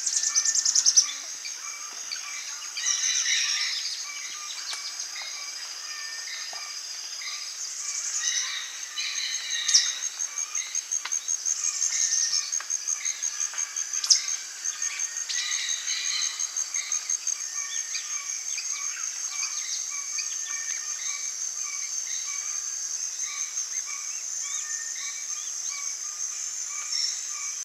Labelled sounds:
White-eyed Stipplethroat (Epinecrophylla leucophthalma)